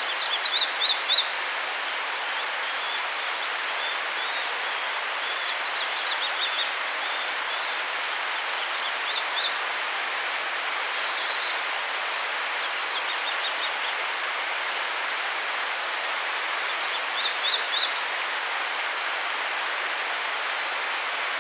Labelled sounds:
Painted Whitestart (Myioborus pictus)
- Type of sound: song